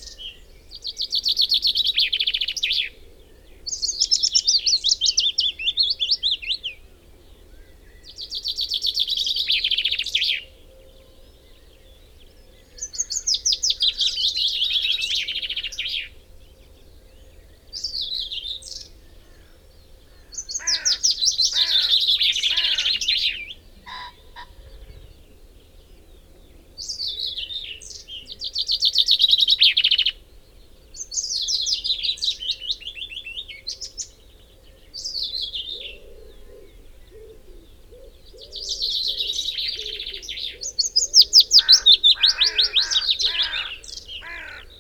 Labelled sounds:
Common Chaffinch (Fringilla coelebs)
- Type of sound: song